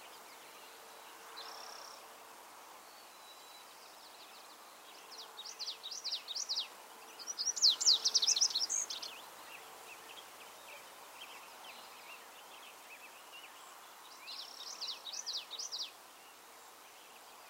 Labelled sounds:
Lazuli Bunting (Passerina amoena)
- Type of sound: song